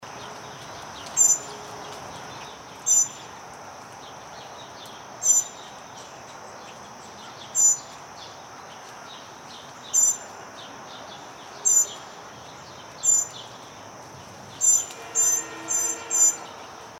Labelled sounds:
Northern Mockingbird (Mimus polyglottos)
- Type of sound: call
- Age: juvenile
- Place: Inwood Hill Park, Manhattan, New York City, United States
- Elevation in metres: 30
- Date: 2014-08-05 07:00
- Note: Habitat: city park